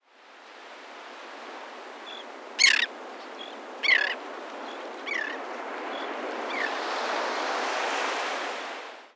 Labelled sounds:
Elegant Tern (Thalasseus elegans)
- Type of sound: call
- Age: adult, uncertain
- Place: Cayucos, San Luis Obispo County, California, United States
- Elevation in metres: 0
- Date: 2020-09-13 17:42
- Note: (iXY Röde cardioid stereo mic, iphone 5s, Röde Rec app)